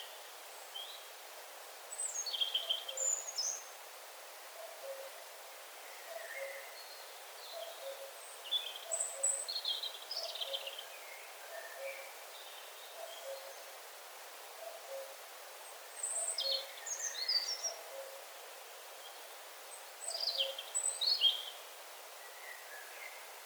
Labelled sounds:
European Robin (Erithacus rubecula)
- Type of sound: song